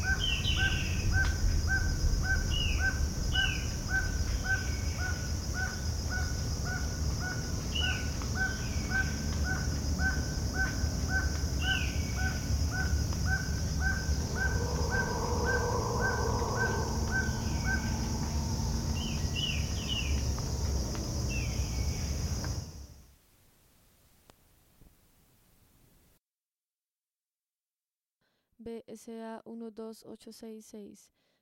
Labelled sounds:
Crimson-rumped Toucanet (Aulacorhynchus haematopygus)
- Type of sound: song